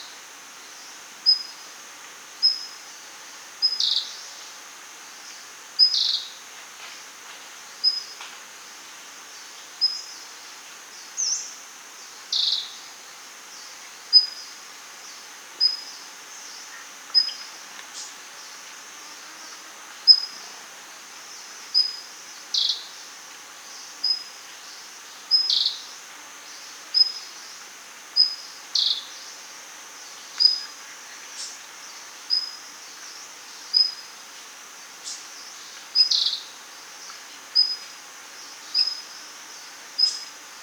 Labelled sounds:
Little Pied Flycatcher (Ficedula westermanni)